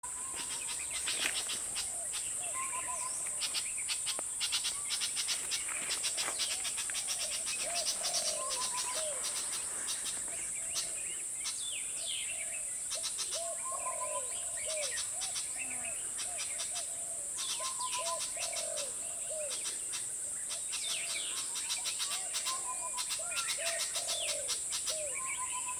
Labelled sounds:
Burmese Shrike (Lanius collurioides)
- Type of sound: call
- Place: Tatkon, Yamethin, Naypyidaw Union Territory, Myanmar
- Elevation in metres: 440
- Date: 2015-10-27 09:00